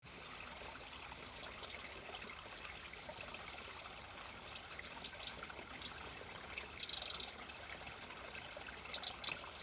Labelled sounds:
Eurasian Wren (Troglodytes troglodytes)
- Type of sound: call
- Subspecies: indigenus
- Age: adult
- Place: Scarborough District (near Staintondale), North Yorkshire, England, United Kingdom
- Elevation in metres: 140
- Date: 2023-06-16 15:21